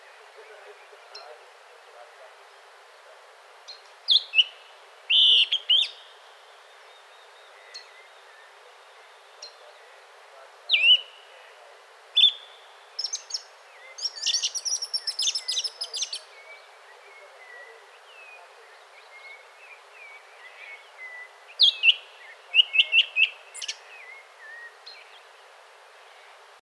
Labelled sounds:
Yellow-legged Thrush (Turdus flavipes)
- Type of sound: song